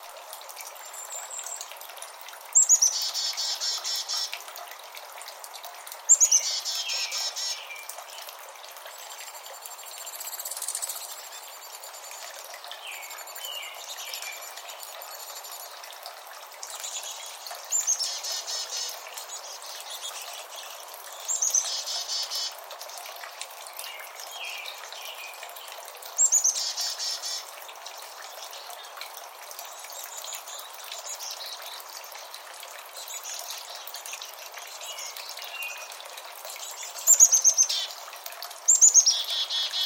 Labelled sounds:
Black-capped Chickadee (Poecile atricapillus)
- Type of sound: begging call, hatchling or nestling
- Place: Wedgwood, Seattle, King County, Washington, United States
- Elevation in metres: 100
- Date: 2021-06-02 06:40